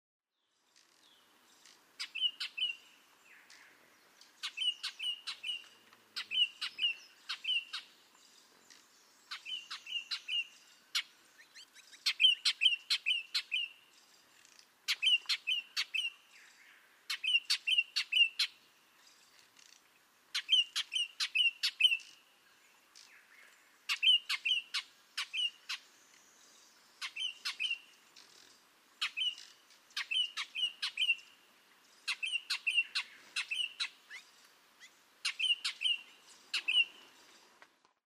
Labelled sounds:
Yellow-backed Oriole (Icterus chrysater)